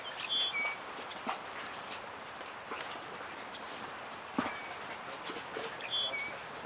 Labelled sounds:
Red-winged Blackbird (Agelaius phoeniceus)
- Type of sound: call
- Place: La Fortuna, San Carlos, Provincia de Alajuela, Costa Rica
- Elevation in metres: 360
- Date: 2018-11-30 17:00
- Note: Recorded during rain. Unedited recording. ME66+H5N